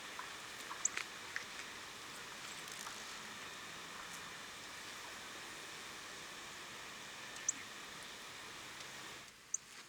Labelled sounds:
Little Bunting (Emberiza pusilla)
- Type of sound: call
- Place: Argalant, Töv, Mongolia
- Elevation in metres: 1200
- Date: 2022-09-10 08:00